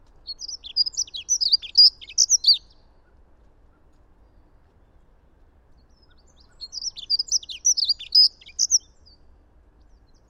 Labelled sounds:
Dunnock (Prunella modularis)
- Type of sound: song
- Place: F44 - LA-CHAPELLE-SUR-ERDRE, center, France
- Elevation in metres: 30
- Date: 2016-01-05 07:30
- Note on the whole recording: wildtronics. Still dark, singing close to a city light. Responding at another one farther